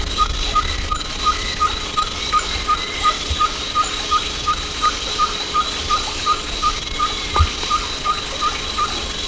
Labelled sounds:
Ferruginous Pygmy Owl (Glaucidium brasilianum)
- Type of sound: song
- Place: Noel Kempff Mercado National Park, La Laja, Bolivia
- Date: 2002-11-18 05:00
- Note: one burst of decapitated song. Habitat: . Ref: NKM09A77